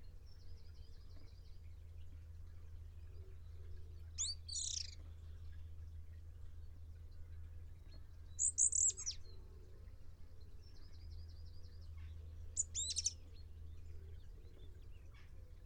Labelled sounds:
Goldcrest (Regulus regulus)